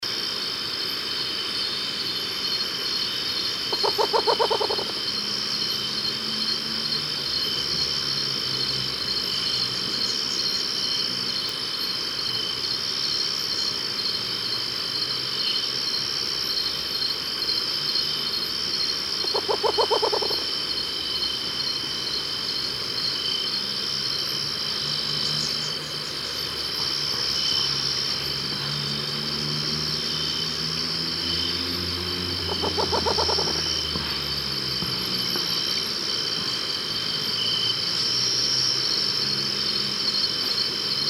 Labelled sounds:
Band-bellied Owl (Pulsatrix melanota)
- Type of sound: duet
- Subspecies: melanota
- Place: Napo: Cascada San Rafael ('Coca Falls'), Ecuador
- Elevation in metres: 1350
- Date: 1993-10-09 22:40